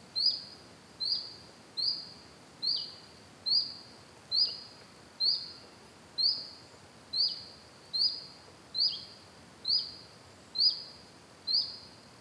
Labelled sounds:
Common Chiffchaff (Phylloscopus collybita)
- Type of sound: call